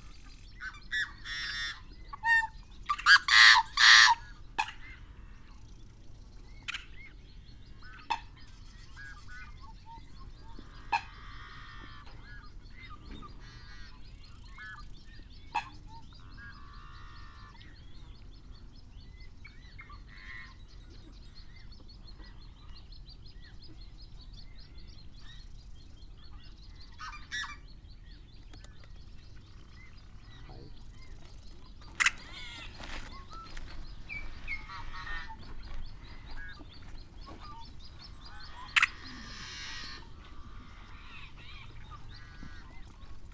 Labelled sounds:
Yellow-headed Blackbird (Xanthocephalus xanthocephalus)